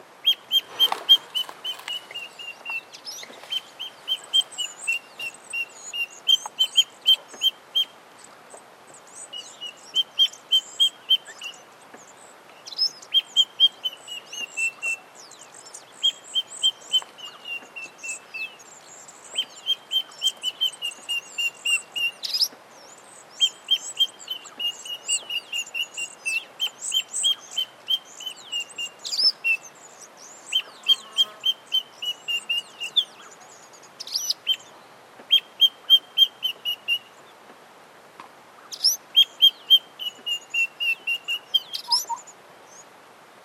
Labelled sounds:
White-browed Scrub Robin (Cercotrichas leucophrys)
- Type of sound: song